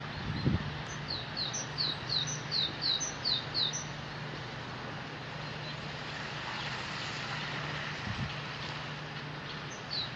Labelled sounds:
Great Tit (Parus major)
- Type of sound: song
- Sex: male
- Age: adult
- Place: Observatorielunden (near Stockholm), Stockholm Municipality, Stockholms län, Sweden
- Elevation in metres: 40
- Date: 2024-02-23 11:00